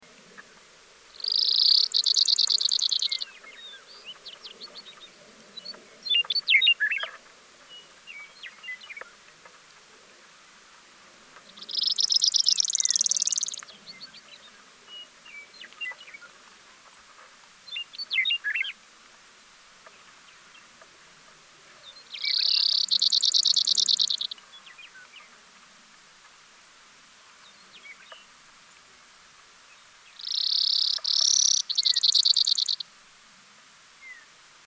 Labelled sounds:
Brewer's Sparrow (Spizella breweri)
- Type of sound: song
- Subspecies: breweri
- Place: Brewsters Ridge, Mesa Co., Colorado, United States
- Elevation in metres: 1500
- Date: 2015-04-23 08:03